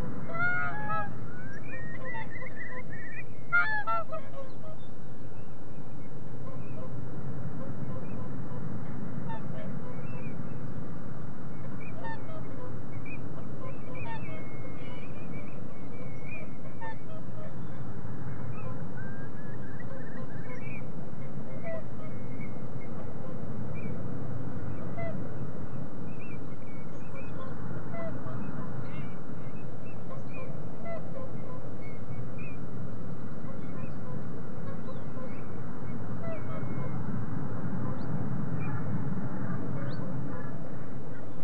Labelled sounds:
Whooper Swan (Cygnus cygnus)
- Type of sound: call